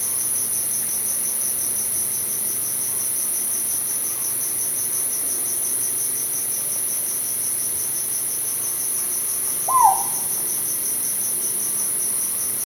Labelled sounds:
Collared Scops Owl (Otus lettia)
- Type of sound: call